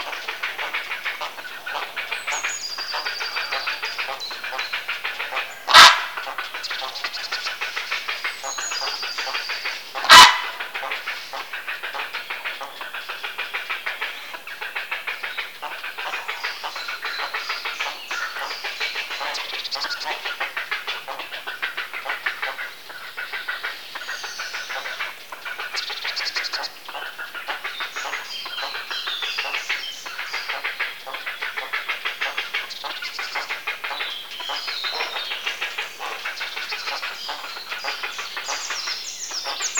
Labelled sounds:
Grey Heron (Ardea cinerea)